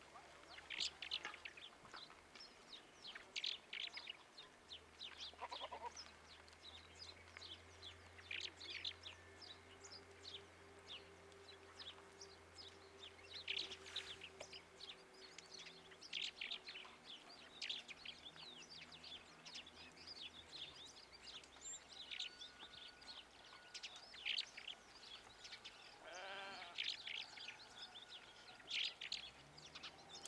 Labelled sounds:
Yemen Thrush (Turdus menachensis)
- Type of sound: call
- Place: الصفح, Al Mandaq, Al Bahah Province, Saudi Arabia
- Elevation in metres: 2100
- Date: 2021-09-24 07:00